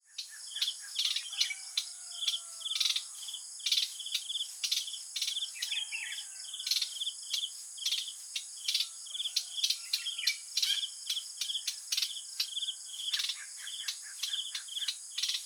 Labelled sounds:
Oriental Reed Warbler (Acrocephalus orientalis)
- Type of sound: call, subsong
- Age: adult
- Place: South Andaman (near Stewartgunj), Andaman and Nicobar Islands, India
- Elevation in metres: 0
- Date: 2022-12-14 07:00